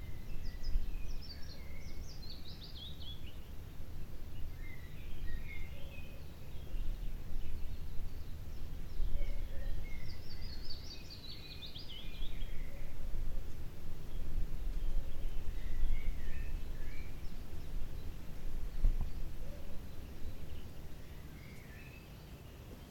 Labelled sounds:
Willow Warbler (Phylloscopus trochilus)
- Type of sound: song